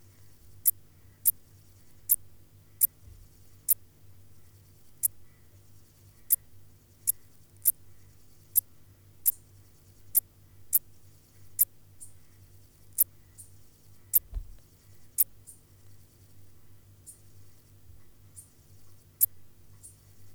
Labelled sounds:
Cyclades Marbled Bush-cricket (Eupholidoptera kykladica)
- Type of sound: calling song